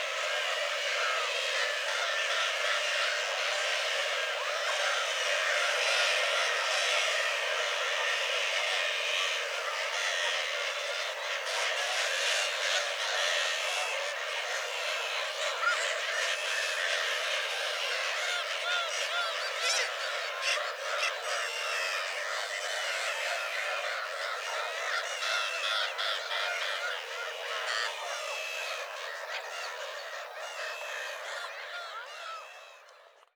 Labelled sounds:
Slender-billed Gull (Chroicocephalus genei)
- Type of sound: call